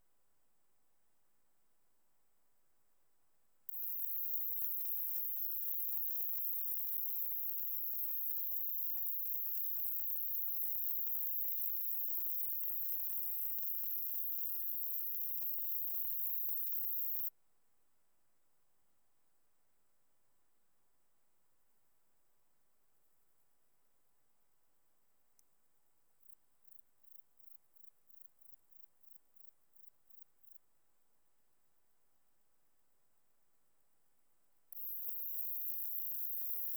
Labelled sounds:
Fat-bellied Saddle Bush-cricket (Pycnogaster jugicola)